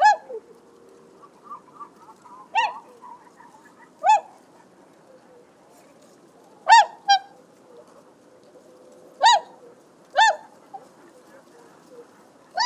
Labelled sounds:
Tundra Swan (Cygnus columbianus)
- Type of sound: alarm call